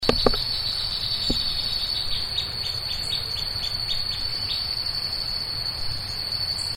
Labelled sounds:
Lesser Woodcreeper (Xiphorhynchus fuscus)
- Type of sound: song
- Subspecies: fuscus
- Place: Reserva Yasi Yatere (area PP Mocona), Guarani, El Soberbio, Misiones, Argentina
- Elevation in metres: 150
- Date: 2012-12-27 08:00